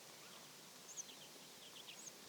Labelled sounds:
Lesser Redpoll (Acanthis cabaret)
- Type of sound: flight call
- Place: Saint-Léger-en-Yvelines, Yvelines, Île-de-France, France
- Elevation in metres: 130
- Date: 2021-01-10 08:00